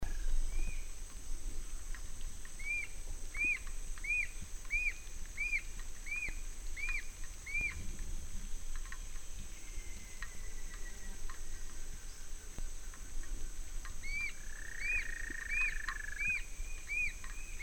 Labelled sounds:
Sclater's Antwren (Myrmotherula sclateri)
- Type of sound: song
- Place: Humaitá, AM. Sítio Boa Fé, Brazil
- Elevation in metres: 60
- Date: 2003-03-31 12:35
- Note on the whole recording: terra firme forest - male in foreground, singing first